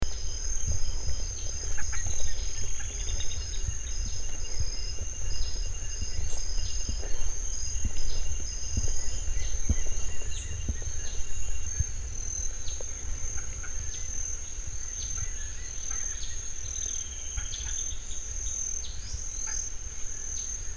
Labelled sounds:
Lesser Woodcreeper (Xiphorhynchus fuscus)
- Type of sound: song
- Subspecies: fuscus
- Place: Forestal Belga (Cruce Caballero), San Pedro, Misiones, Argentina
- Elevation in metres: 420
- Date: 2019-10-17 10:00
- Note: BLL532-18 "AVES ARGENTINAS/AOP Inventario Fauna"